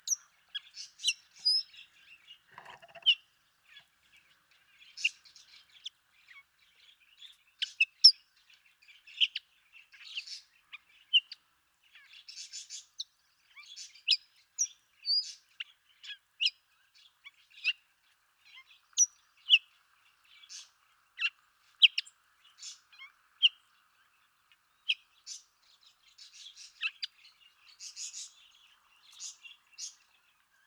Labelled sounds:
Grey Silky-flycatcher (Ptiliogonys cinereus)
- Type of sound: song
- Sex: male
- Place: Ahijadero, Tepelmeme Villa de Morelos Municipality, Oaxaca, Mexico
- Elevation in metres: 2100
- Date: 2021-12-31 08:30